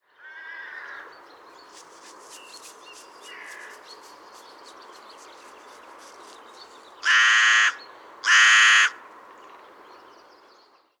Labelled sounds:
Carrion Crow (Corvus corone)
- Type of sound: song
- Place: Arrondissement Leuven (near Scherpenheuvel-Zichem), Vlaams-Brabant, Vlaams Gewest, Belgium
- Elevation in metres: 20
- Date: 2022-03-03 08:25